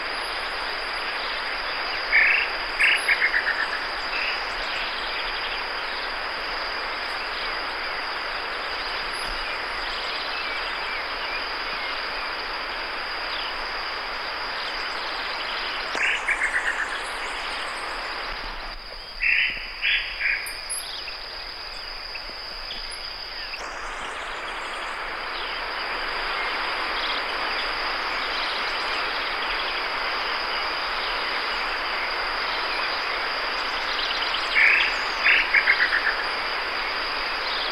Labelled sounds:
Tataupa Tinamou (Crypturellus tataupa)
- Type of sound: song
- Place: Comarapa, Santa Cruz, Bolivia
- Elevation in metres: 1700
- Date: 1994-12-24 06:30
- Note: ID certainty 90%. (Archiv. tape 26 side A track 27 seq. A)